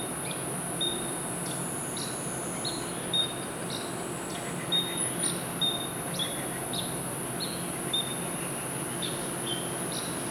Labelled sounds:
Black Bulbul (Hypsipetes leucocephalus)